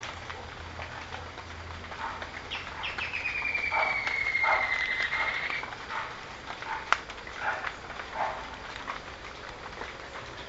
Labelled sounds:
Straight-billed Woodcreeper (Dendroplex picus)
- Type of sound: song
- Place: Atures, Amazonas, Venezuela
- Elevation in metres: 60
- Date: 2011-03-21 18:00